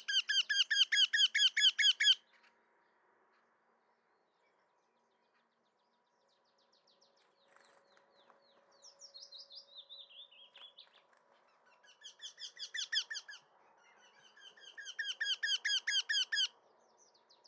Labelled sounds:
Eurasian Wryneck (Jynx torquilla)